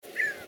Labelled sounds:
Siberian Crane (Leucogeranus leucogeranus)
- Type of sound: call
- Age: juvenile
- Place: Qingshui Wetland, Jinshan Township, Taipei County, Taiwan
- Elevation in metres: 0
- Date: 2014-12-18 13:00
- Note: Straggler